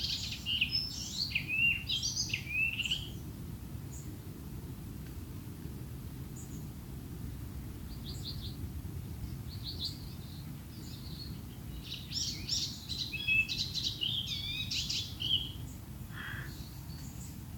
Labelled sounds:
Icterine Warbler (Hippolais icterina)
- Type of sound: song